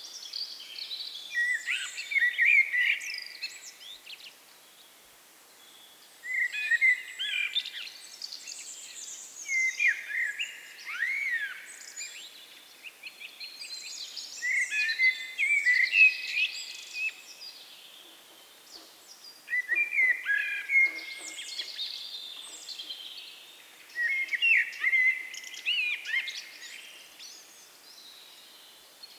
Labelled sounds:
Common Blackbird (Turdus merula)
- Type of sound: song